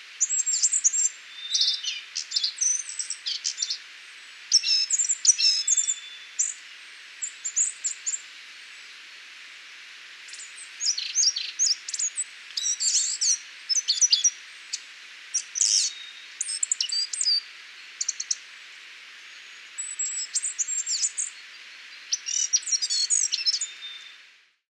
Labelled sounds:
Asian Brown Flycatcher (Muscicapa dauurica)
- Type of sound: song